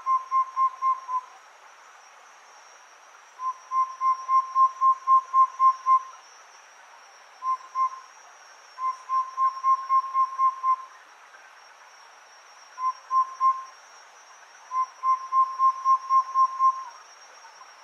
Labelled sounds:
White-spotted Flufftail (Sarothrura pulchra)
- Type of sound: song